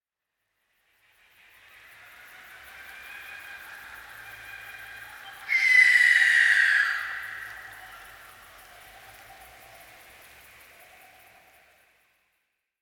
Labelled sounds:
Greater Sooty Owl (Tyto tenebricosa)
- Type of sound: song
- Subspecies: tenebricosa
- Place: Jenolan, New South Wales, Australia
- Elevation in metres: 850
- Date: 2013-11-26 18:30
- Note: Called while still light at dusk